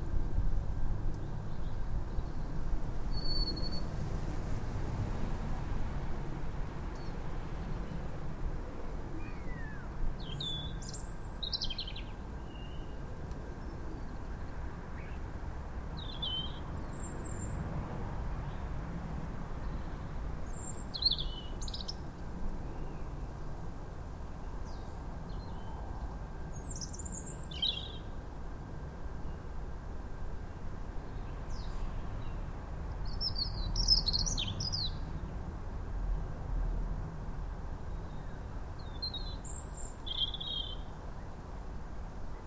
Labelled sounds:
European Robin (Erithacus rubecula)
- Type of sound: song